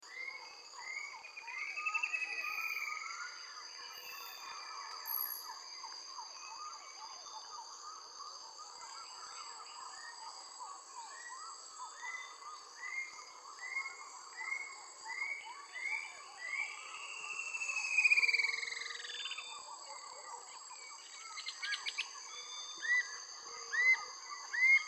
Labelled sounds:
Straight-billed Woodcreeper (Dendroplex picus)
- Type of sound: song
- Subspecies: peruvianus
- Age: adult
- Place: Puerto Ballivian, Trinidad, Bolivia
- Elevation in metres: 150
- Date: 2021-11-11 05:57
- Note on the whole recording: not seen; multiple individuals